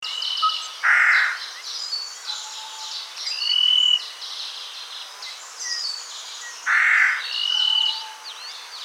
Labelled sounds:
Fülleborn's Boubou (Laniarius fuelleborni)
- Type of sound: call
- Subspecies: fuelleborni
- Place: Malawi, Nyika NP, Acacia stand, Northern Region
- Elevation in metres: 1900
- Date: 2015-12-02 14:13